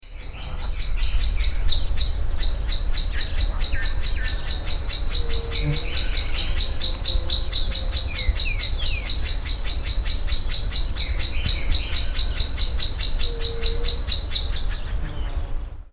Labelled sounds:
Plain-winged Woodcreeper (Dendrocincla turdina)
- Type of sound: song
- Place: Juquiazinho, Estação Ecológica Juréia-Itatins, São Paulo, Brazil
- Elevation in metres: 170
- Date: 2008-11-15